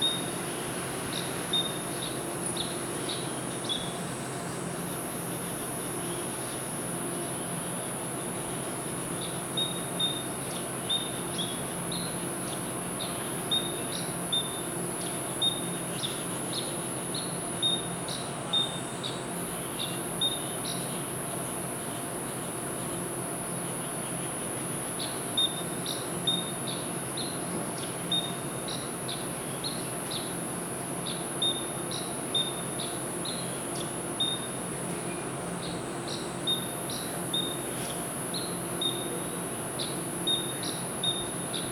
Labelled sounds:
Black Bulbul (Hypsipetes leucocephalus)